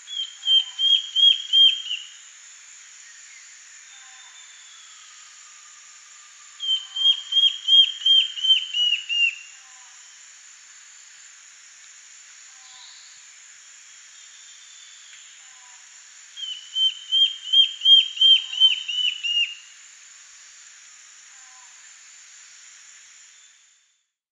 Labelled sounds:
Black-faced Antbird (Myrmoborus myotherinus)
- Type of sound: song